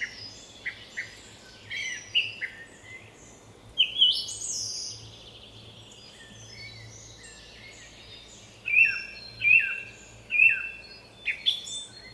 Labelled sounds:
Song Thrush (Turdus philomelos)
- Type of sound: song